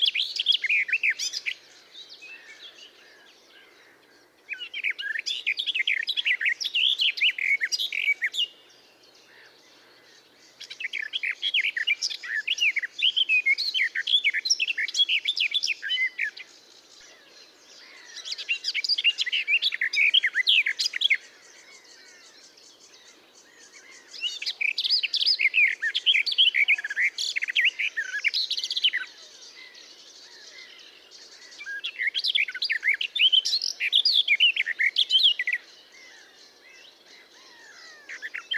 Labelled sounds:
Garden Warbler (Sylvia borin)
- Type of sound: song